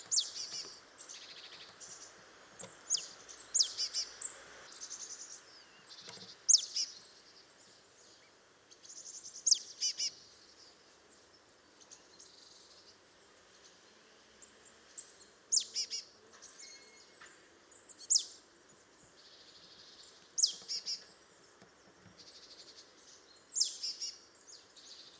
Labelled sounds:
Marsh Tit (Poecile palustris)
- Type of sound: call
- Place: Raizeux, Yvelines, Île-de-France, France
- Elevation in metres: 130
- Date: 2020-02-08 10:30